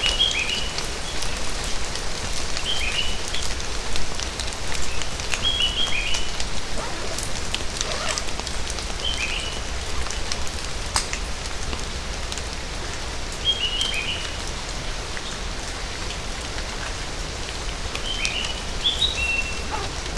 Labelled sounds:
Chestnut Bulbul (Hemixos castanonotus)
- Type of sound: song